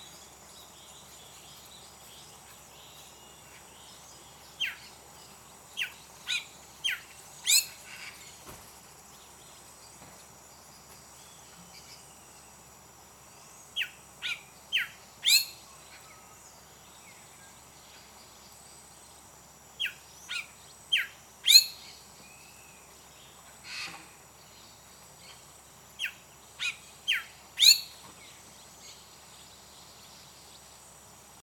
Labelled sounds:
Olivaceous Saltator (Saltator olivascens)
- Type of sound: song